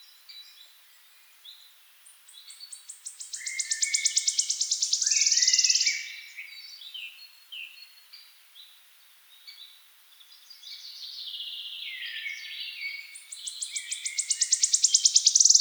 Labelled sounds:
Wood Warbler (Phylloscopus sibilatrix)